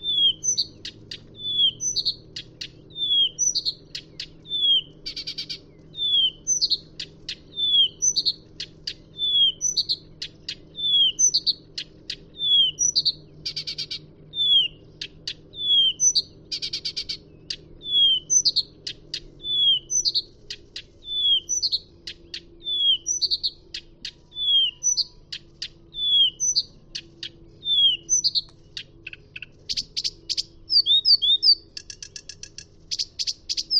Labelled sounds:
Blyth's Reed Warbler (Acrocephalus dumetorum)
- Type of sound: song